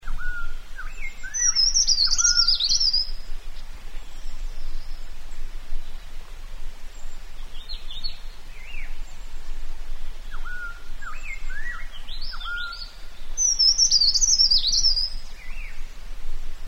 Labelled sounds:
Scaly-breasted Cupwing (Pnoepyga albiventer)
- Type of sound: song
- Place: Mandala Pass, Arunachal Pradesh, India
- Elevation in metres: 2500
- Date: 2011-04-15 09:00